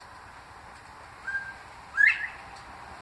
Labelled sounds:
Northern Bobwhite (Colinus virginianus)
- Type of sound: song
- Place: Bluffton, Indiana, United States
- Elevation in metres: 240
- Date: 2016-07-24 08:45